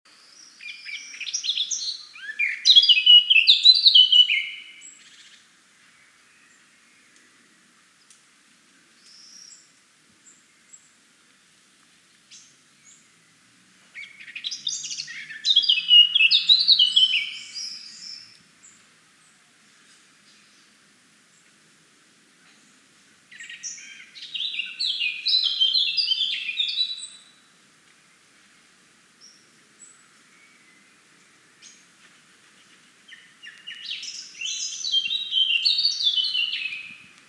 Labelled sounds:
Eurasian Blackcap (Sylvia atricapilla)
- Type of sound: song
- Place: Köln, Klettenberg Rhöndorfer Str. (near Köln), Köln, Nordrhein-Westfalen, Germany
- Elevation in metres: 50
- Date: 2017-07-06 08:00
- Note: - noise reduction - garden - Rode Videomic on iPhone 5